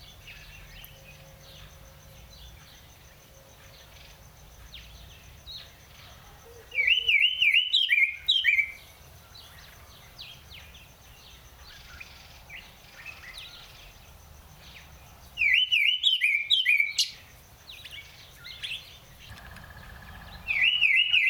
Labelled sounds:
Karoo Thrush (Turdus smithi)
- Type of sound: song